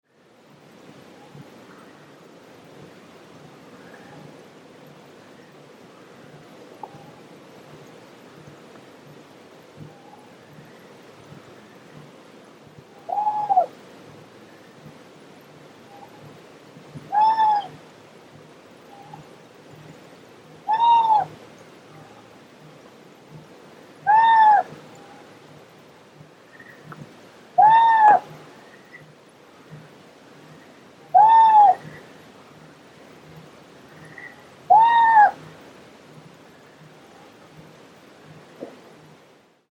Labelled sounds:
Japanese Scops Owl (Otus semitorques)
- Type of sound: begging call, call
- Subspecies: pryeri
- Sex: female, male
- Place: Kunigami, Kunigami-gun, Okinawa, Japan
- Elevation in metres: 10
- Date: 2019-04-03 19:30
- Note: Mokugyo call (making tapping or hammering sounds):150Hz